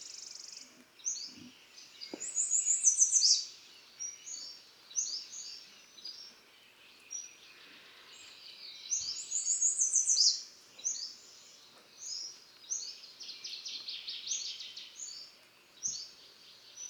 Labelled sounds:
American Yellow Warbler (Setophaga aestiva)
- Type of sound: song